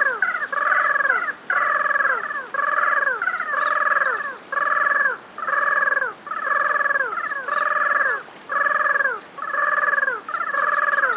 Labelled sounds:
Ash-throated Crake (Mustelirallus albicollis)
- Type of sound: song